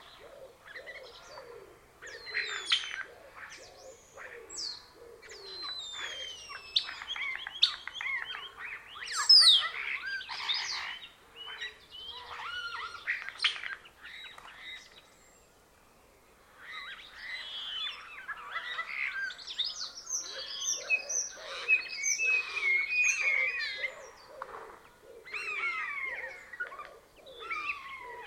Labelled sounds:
Common Starling (Sturnus vulgaris)
- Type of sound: song